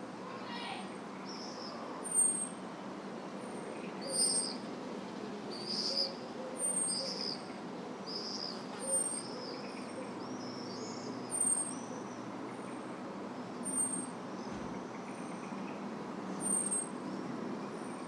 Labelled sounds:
Common Blackbird (Turdus merula)
- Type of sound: call